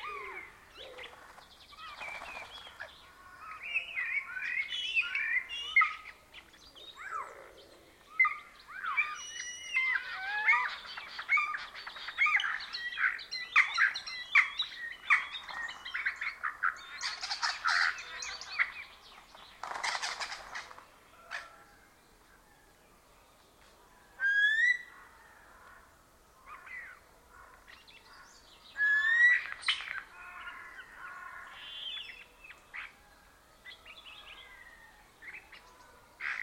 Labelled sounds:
Common Starling (Sturnus vulgaris)
- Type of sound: song